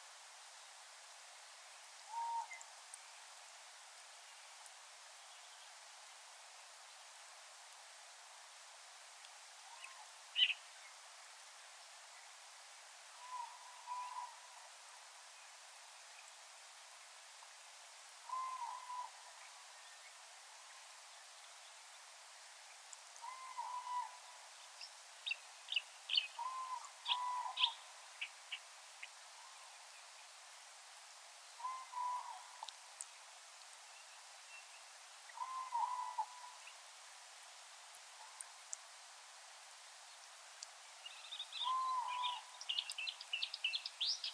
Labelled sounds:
Marsh Warbler (Acrocephalus palustris)
- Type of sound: song